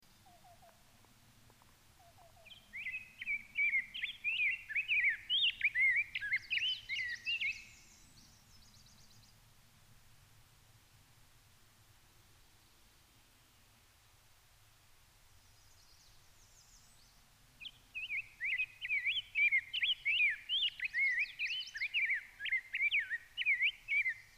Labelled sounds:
Rose-breasted Grosbeak (Pheucticus ludovicianus)
- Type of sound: song
- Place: Lavell Township (near Zim), St. Louis County, Minnesota, United States
- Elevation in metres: 400
- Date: 2021-06-19 11:19